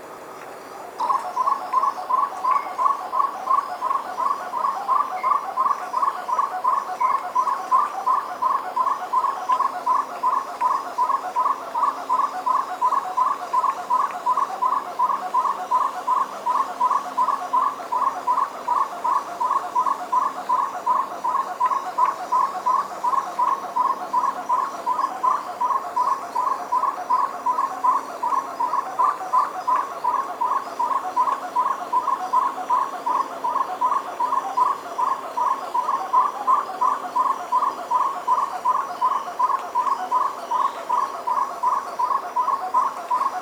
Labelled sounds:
Spot-winged Wood Quail (Odontophorus capueira)
- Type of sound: call, duet, song
- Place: Rio Santo Antônio, Caraguatatuba, São Paulo, Brazil
- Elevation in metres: 55
- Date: 1994-11-09 19:00
- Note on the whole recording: DCB 057-3